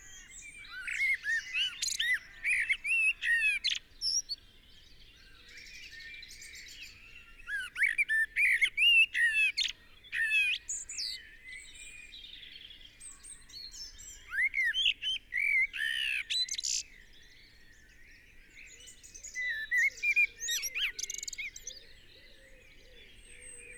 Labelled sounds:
Common Blackbird (Turdus merula)
- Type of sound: song